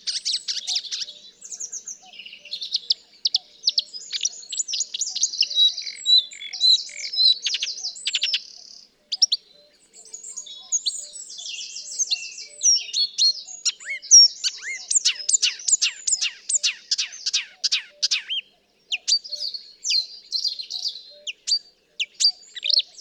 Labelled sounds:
Marsh Warbler (Acrocephalus palustris)
- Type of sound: song